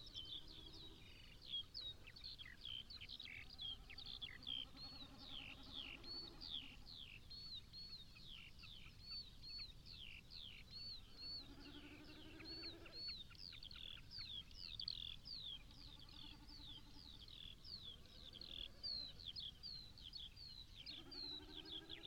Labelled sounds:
Common Snipe (Gallinago gallinago)